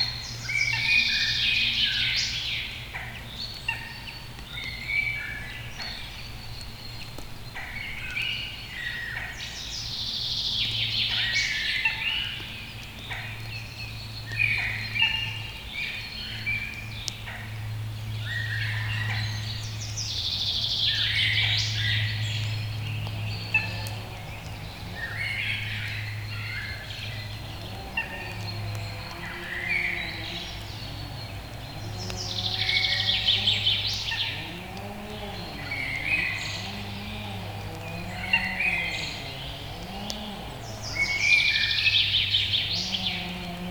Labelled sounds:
Northern Goshawk (Accipiter gentilis)
- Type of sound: call